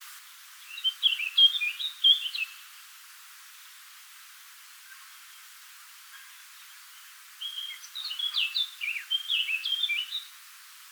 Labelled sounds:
Eurasian Blackcap (Sylvia atricapilla)
- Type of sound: song
- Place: Siebentischwald, Augsburg, Bavarian Swabia, Bavaria -weLAGERÄ-kl.tan2, Germany
- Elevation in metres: 500
- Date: 2016-05-05 11:30